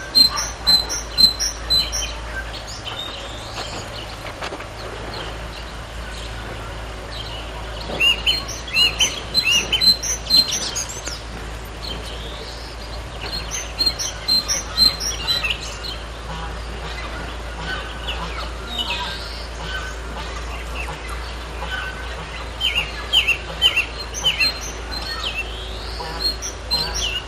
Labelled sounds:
Song Thrush (Turdus philomelos)
- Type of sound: song